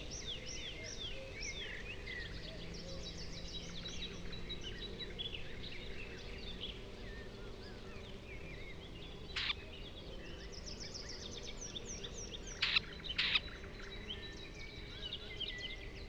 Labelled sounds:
Red-backed Shrike (Lanius collurio)
- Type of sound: song